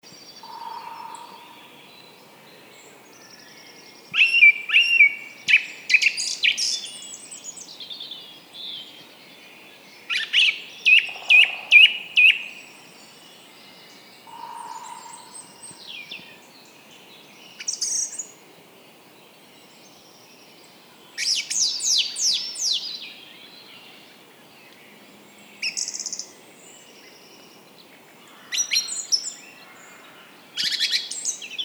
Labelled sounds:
Song Thrush (Turdus philomelos)
- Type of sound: song
- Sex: male
- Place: Arrondissement de Clermont-Ferrand (near Royat), Puy-de-Dôme, Auvergne-Rhône-Alpes, France
- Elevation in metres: 480
- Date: 2020-03-28 08:00